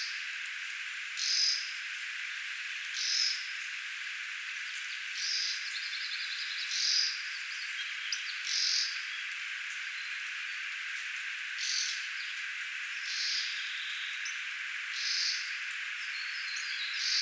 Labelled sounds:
Taiga Flycatcher (Ficedula albicilla)
- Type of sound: call